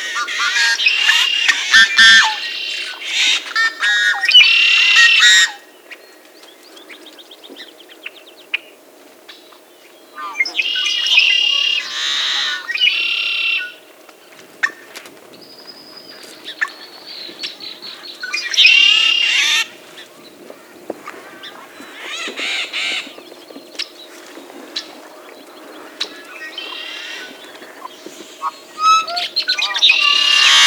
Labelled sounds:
Yellow-headed Blackbird (Xanthocephalus xanthocephalus)
- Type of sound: song